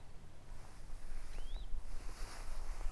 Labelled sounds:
Western Bonelli's Warbler (Phylloscopus bonelli)
- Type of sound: call
- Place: Mittelland, Heligoland, Schleswig-Holstein, Germany
- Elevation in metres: 20
- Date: 2015-05-24 06:30